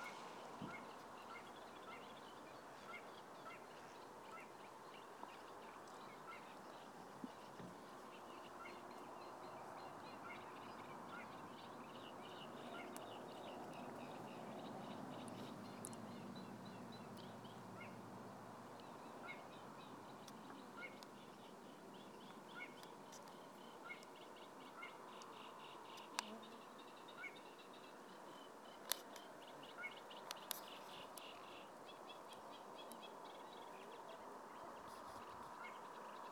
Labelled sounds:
Little Crake (Zapornia parva)
- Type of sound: song